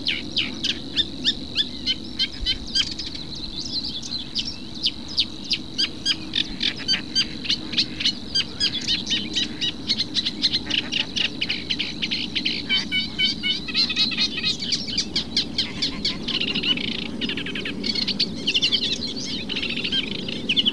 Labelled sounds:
Eurasian Reed Warbler (Acrocephalus scirpaceus)
- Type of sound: song